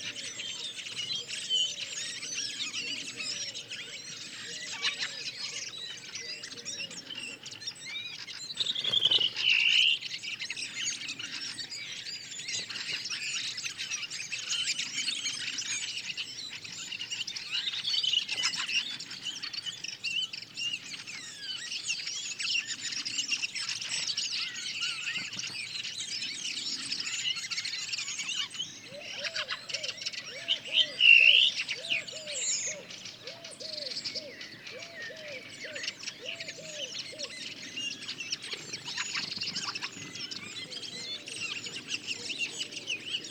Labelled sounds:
Redwing (Turdus iliacus)
- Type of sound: song